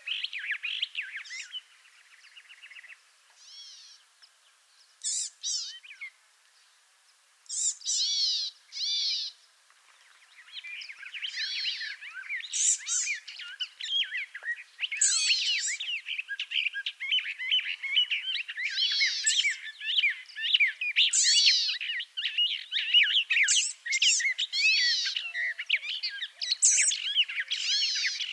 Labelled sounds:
Grey Thrasher (Toxostoma cinereum)